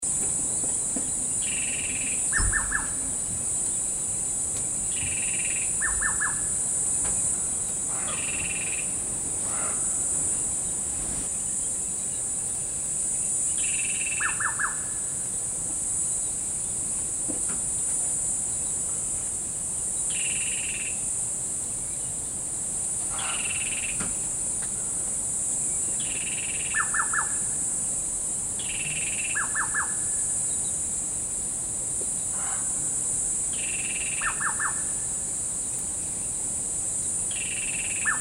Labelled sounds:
Fülleborn's Boubou (Laniarius fuelleborni)
- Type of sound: call
- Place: Chelinda Camp, Nyika National Park, Malawi
- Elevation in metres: 2300
- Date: 2017-12-03 09:00